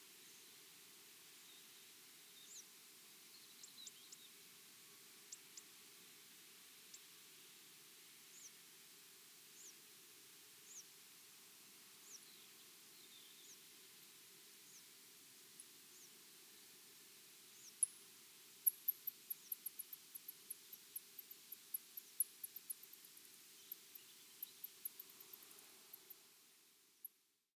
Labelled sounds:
Hawfinch (Coccothraustes coccothraustes)
- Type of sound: nocturnal flight call